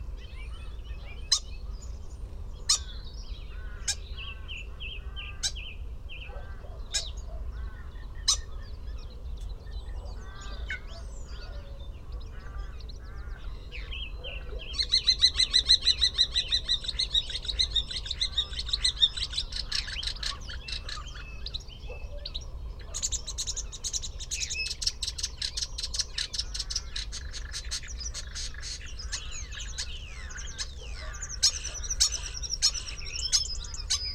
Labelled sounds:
Common Starling (Sturnus vulgaris)
- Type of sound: song
- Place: Ireland (near Buttevant), Cork, County Cork, Ireland
- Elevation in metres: 90
- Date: 2021-04-05 9:00